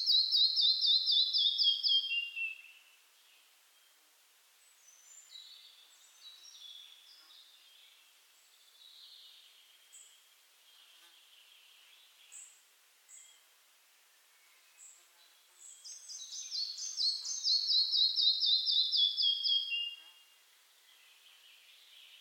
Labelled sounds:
Red-breasted Flycatcher (Ficedula parva)
- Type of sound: song